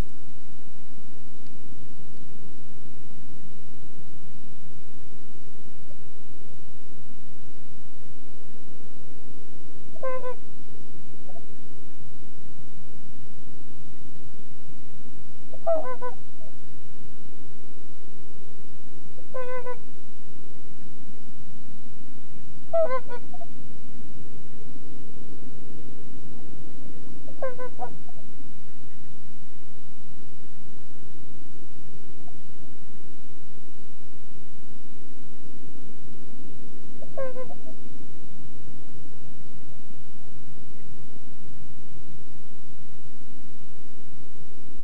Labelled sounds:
Whooper Swan (Cygnus cygnus)
- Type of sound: call